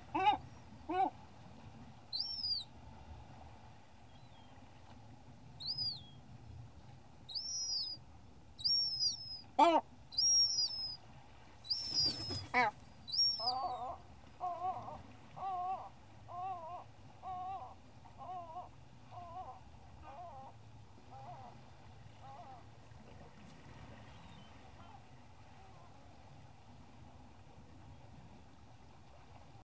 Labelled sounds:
Yellow-legged Gull (Larus michahellis)